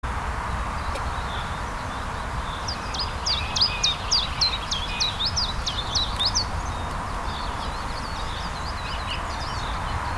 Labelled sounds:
Common Chiffchaff (Phylloscopus collybita)
- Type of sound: song
- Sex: male
- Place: Beloretskiy rayon, Respublika Bashkortostan, Russian Federation
- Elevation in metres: 440
- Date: 2016-05-07 06:30